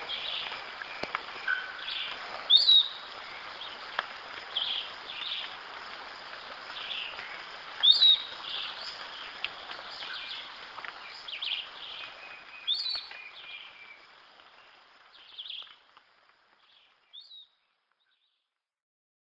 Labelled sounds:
Piratic Flycatcher (Legatus leucophaius)
- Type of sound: song